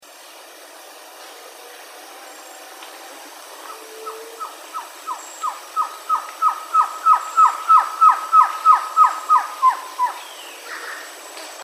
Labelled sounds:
Green-backed Trogon (Trogon viridis)
- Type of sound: song
- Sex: male
- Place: Santa Terezinha do Tocantins, State of Tocantins, Brazil
- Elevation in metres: 400
- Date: 2009-05-13 08:00